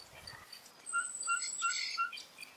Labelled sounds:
Gilded Sapphire (Hylocharis chrysura)
- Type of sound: song
- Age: adult
- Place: Parque Estadual Altamiro de Moura Pacheco, Goianápolis, Goiás, Brazil
- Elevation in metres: 800
- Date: 2022-08-13 9:32